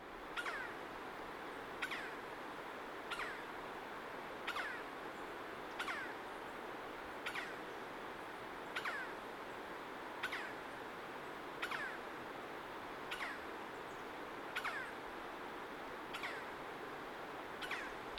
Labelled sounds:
Red-necked Woodpecker (Campephilus rubricollis)
- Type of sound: call
- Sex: male
- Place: Siberia, Santa Cruz, Bolivia
- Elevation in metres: 2500
- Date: 2021-03-14 16:05